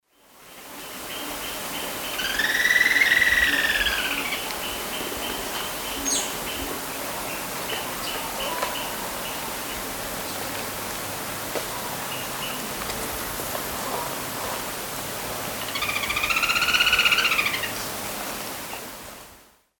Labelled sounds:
Olivaceous Woodcreeper (Sittasomus griseicapillus)
- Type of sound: song
- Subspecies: aequatorialis
- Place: Loja: Sozoranga area, Ecuador
- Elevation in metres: 1700